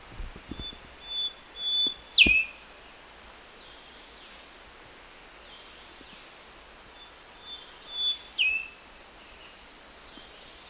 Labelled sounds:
Drab Whistler (Pachycephala griseonota)
- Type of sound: song
- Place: Weda, Central Halmahera, North Maluku, Indonesia
- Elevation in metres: 80
- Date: 2015-10-01 09:30